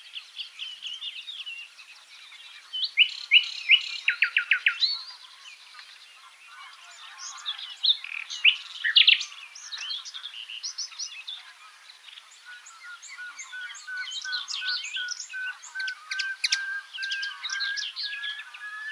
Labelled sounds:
Common Nightingale (Luscinia megarhynchos)
- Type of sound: song